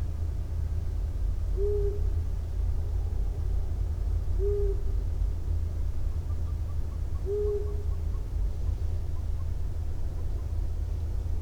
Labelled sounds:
Long-eared Owl (Asio otus)
- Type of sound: song